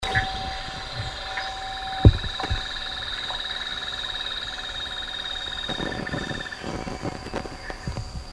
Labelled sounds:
Brown-rumped Tapaculo (Scytalopus latebricola)
- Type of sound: song
- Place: above RNA El Dorado, Sierra de Santa Marta, Magdalena, Colombia
- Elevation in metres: 2600
- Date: 2013-09-11 12:00